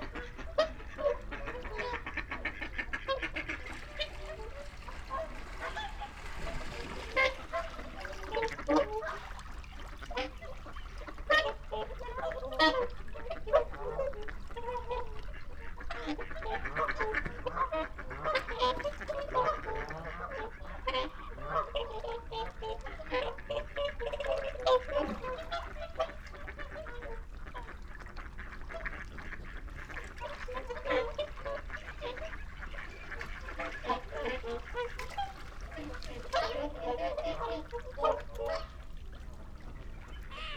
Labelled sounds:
Whooper Swan (Cygnus cygnus)